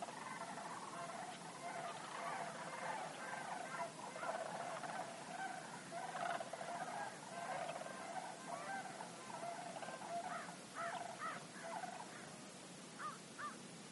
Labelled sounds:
Sandhill Crane (Antigone canadensis)
- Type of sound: call